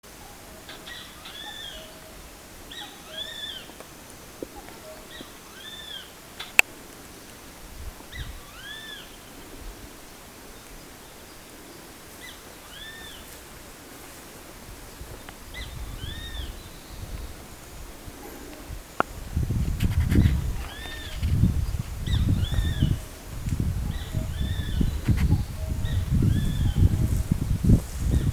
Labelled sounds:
Grey-faced Buzzard (Butastur indicus)
- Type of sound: alarm call
- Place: Zarubino, Khasanskiy rayon, Primorskiy kray, Russian Federation
- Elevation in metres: 100
- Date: 2016-06-01 08:00